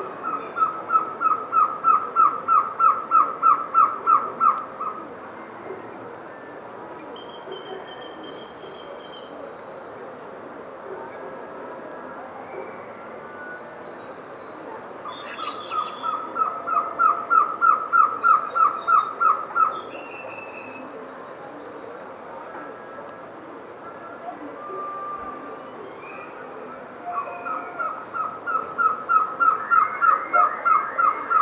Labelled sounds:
Gartered Trogon (Trogon caligatus)
- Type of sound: song